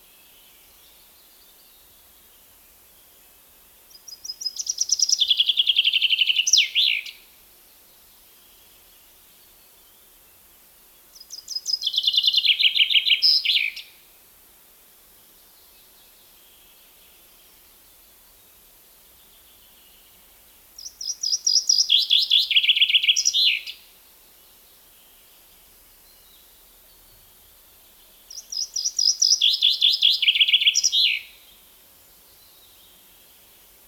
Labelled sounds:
Common Chaffinch (Fringilla coelebs)
- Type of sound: song